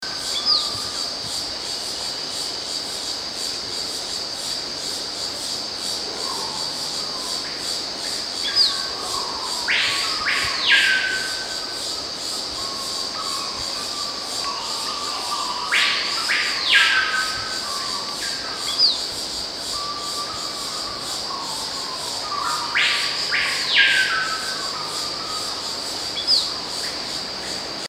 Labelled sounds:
Striolated Manakin (Machaeropterus striolatus)
- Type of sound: call
- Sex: male
- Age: adult
- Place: Pacaraima, Roraima, Brazil
- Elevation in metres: 950
- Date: 2020-02-10 07:30